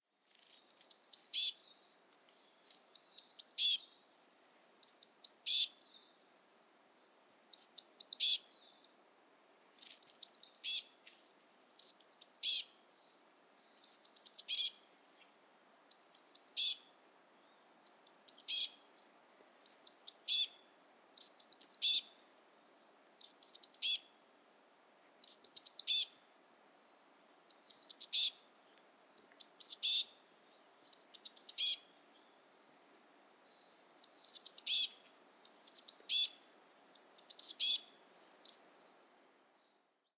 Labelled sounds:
Eurasian Blue Tit (Cyanistes caeruleus)
- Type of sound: call
- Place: Umeå stad, Västerbottens län, Sweden
- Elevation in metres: 10
- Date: 2022-04-06 15:00